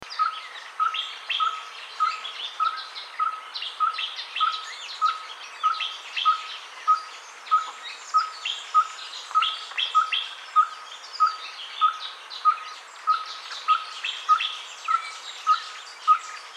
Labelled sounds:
Yellow-fronted Tinkerbird (Pogoniulus chrysoconus)
- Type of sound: song
- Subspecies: extoni
- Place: Malawi, Nyika NP, Acacia stand, Northern Region
- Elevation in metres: 1900
- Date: 2015-12-02 14:14